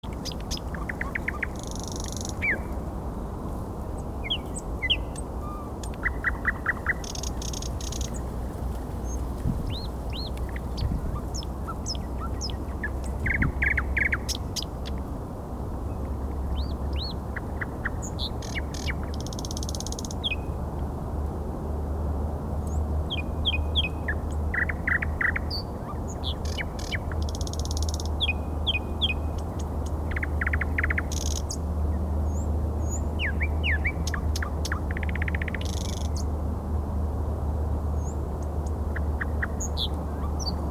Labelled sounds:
Thrush Nightingale (Luscinia luscinia)
- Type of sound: song
- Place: Cheboksary, Gorod Cheboksary, Chuvashia, Russian Federation
- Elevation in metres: 190
- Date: 2018-05-10 19:00